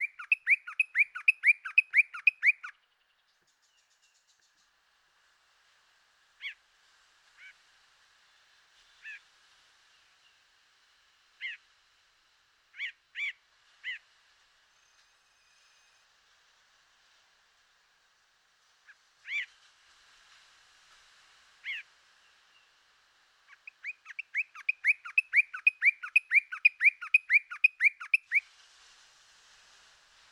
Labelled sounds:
Sclater's Wren (Campylorhynchus humilis)
- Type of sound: call, song
- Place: Mazunte, Santa María Tonameca, Oaxaca, Mexico
- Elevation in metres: 10
- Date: 2021-01-07 08:30